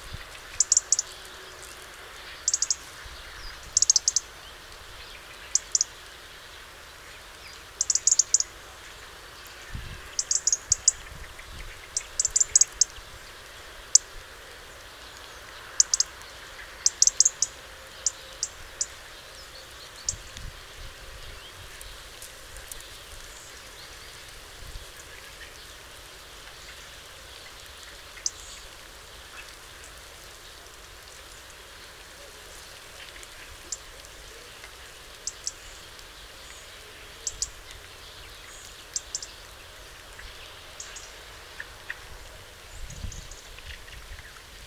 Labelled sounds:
European Robin (Erithacus rubecula)
- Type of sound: call